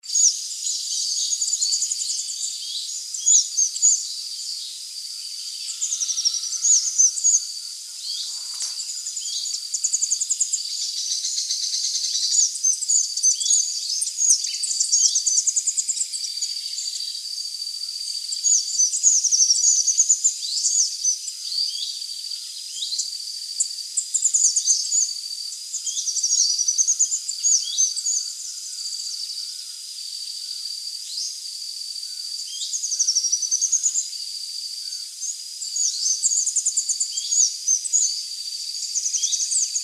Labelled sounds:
Chestnut-vented Conebill (Conirostrum speciosum)
- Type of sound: song
- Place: Acambuco, Tartagal, Salta, Argentina
- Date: 2005-04-10